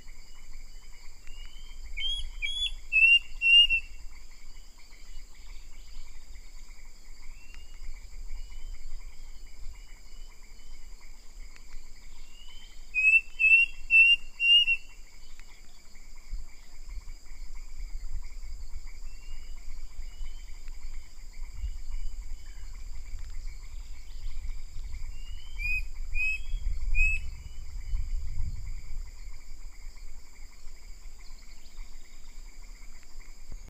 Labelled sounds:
Striped Cuckoo (Tapera naevia)
- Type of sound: song